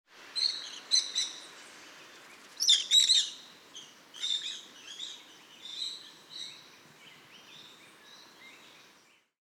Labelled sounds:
Sulphur-winged Parakeet (Pyrrhura hoffmanni)
- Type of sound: flight call
- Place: Sendero los Quetzales (Cerro Punta side), Panama
- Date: 2015-03-02 9:00